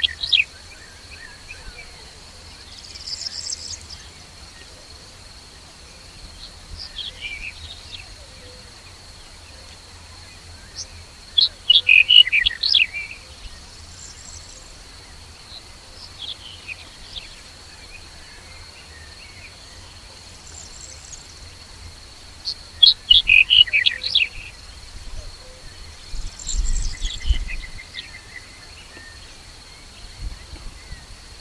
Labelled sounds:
Black-headed Bunting (Emberiza melanocephala)
- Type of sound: song